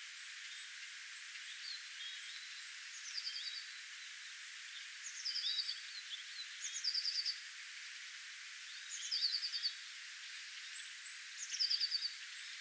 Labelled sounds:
Eurasian Blue Tit (Cyanistes caeruleus)